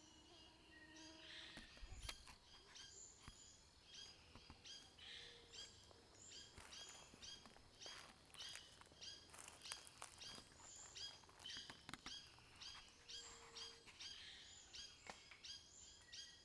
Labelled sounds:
Green Hermit (Phaethornis guy)
- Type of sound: call